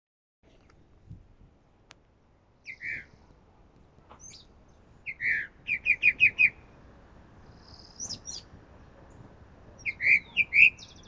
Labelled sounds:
Tropical Mockingbird (Mimus gilvus)
- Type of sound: song
- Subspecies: tolimensis
- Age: adult
- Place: Itchimbia (near Quito), Distrito Metropolitano de Quito, Pichincha, Ecuador
- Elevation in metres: 2800
- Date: 2021-01-19 18:39
- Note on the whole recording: Recording made with the cell phone, natural song